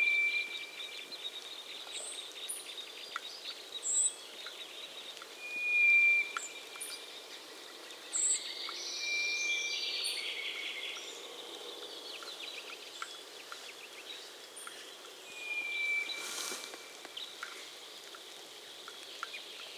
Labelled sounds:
Red Crossbill (Loxia curvirostra)
- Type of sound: flight call